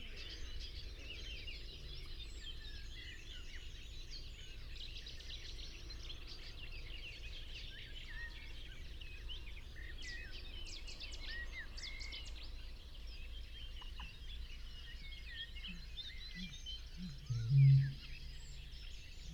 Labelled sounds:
Eurasian Bittern (Botaurus stellaris)
- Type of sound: song